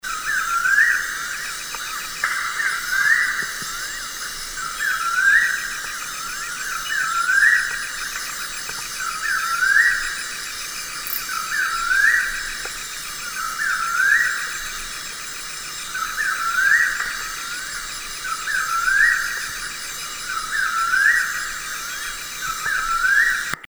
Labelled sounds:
Silky-tailed Nightjar (Antrostomus sericocaudatus)
- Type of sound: canto
- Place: Aloj. ICMBio - Águas Claras, Parauapebas-PA, Pará, Brazil
- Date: 2017-04-06 19:50
- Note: habitat:Amazônia - Centro Xingu; recorder:Sony PCM-M10; microphone:Sennheiser ME-066; volume setting:6.; weather:Estrelado